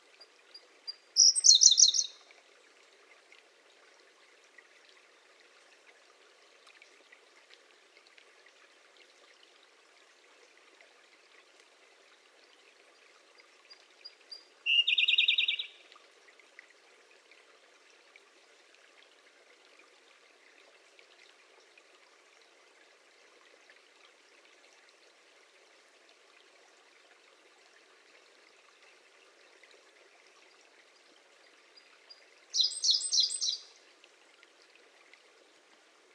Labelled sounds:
Siberian Blue Robin (Larvivora cyane)
- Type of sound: song